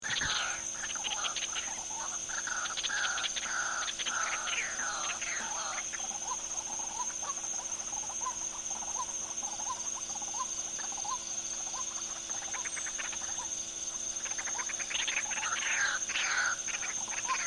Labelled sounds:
White-breasted Waterhen (Amaurornis phoenicurus)
- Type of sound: song
- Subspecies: phoenicurus
- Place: Mindanao; Zamboanga, Pasonanca Watershed Reserve, Cabonegro, Philippines
- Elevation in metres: 600
- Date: 2009-12-09
- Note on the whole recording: Previously published on AVoCet as AV10878. Certainty: 100%. ID determined by: not specifically indicated; recordist normally sees birds recorded and indicates if any question. GPS: estimate from Google Earth